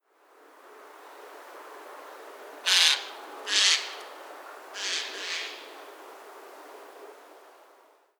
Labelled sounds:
Eurasian Jay (Garrulus glandarius)
- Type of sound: flight call
- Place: Tychy Hetmańska (near Tychy), Tychy, śląskie, Poland
- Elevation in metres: 260
- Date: 2020-02-02 13:55